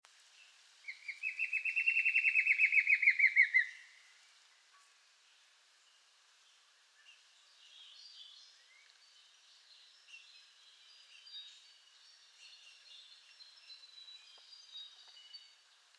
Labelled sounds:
Ivory-billed Woodcreeper (Xiphorhynchus flavigaster)
- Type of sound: song
- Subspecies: mentalis
- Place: Reserva Ecológica Sierra de San Juan--La Noria, Nayarit, Mexico
- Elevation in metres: 1300
- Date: 2019-04-26 08:17
- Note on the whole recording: long and short songs; different from any recorded before; interval altered after 3:43